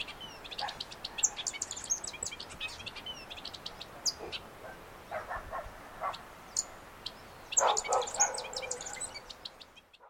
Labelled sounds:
Golden-rumped Euphonia (Chlorophonia cyanocephala)
- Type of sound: song